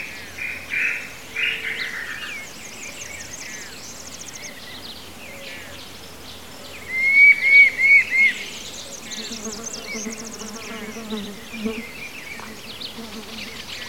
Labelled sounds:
Red-billed Scythebill (Campylorhamphus trochilirostris)
- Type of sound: song